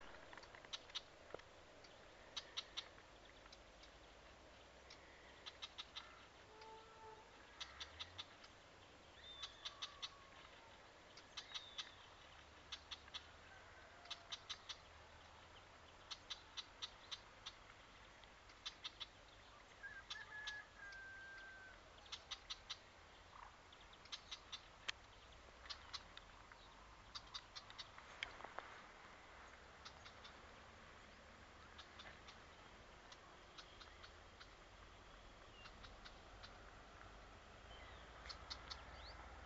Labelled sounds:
Red-backed Shrike (Lanius collurio)
- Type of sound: alarm call
- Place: Gornomariyskiy rayon, Mari El Republic, Russian Federation
- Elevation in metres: 120
- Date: 2013-07-24 06:00